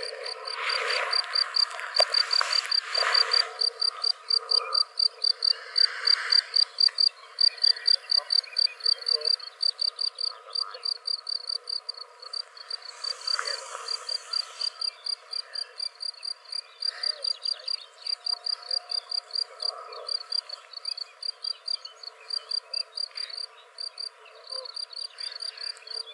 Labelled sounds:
Field Cricket (Gryllus campestris)
- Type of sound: song